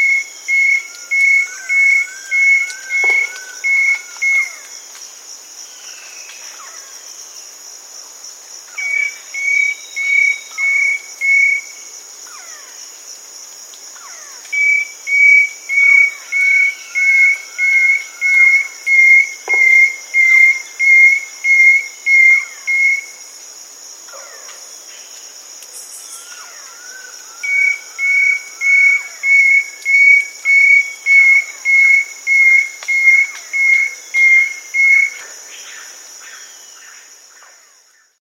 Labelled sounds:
Rondonia Bushbird (Clytoctantes atrogularis)
- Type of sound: song